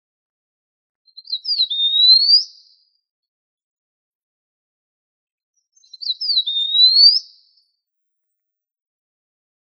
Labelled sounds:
Aberrant Bush Warbler (Horornis flavolivaceus)
- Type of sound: song
- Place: Wawushan, Meishan, Sichuan, China
- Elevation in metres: 1200
- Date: 2019-06-08 08:00